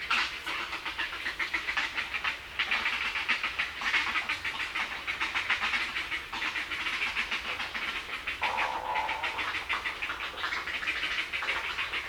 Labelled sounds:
Grey Heron (Ardea cinerea)